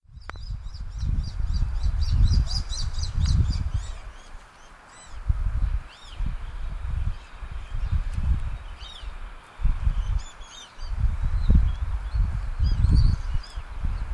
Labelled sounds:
Alpine Swift (Tachymarptis melba)
- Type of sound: call
- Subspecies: tuneti
- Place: Samarqand, Samarqand tumani, Samarqand viloyati, Uzbekistan
- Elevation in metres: 700
- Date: 2015-05-24 07:00